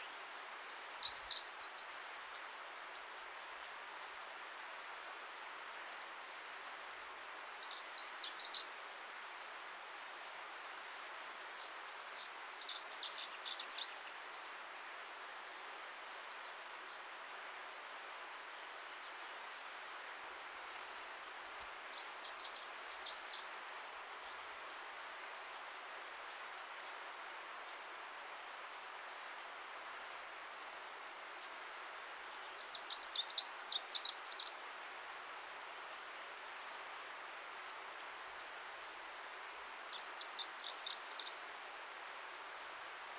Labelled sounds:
Green Warbler (Phylloscopus nitidus)
- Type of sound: song
- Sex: male
- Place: Vorotan, Syunik, Armenia
- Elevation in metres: 1400
- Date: 2015-08-19 07:00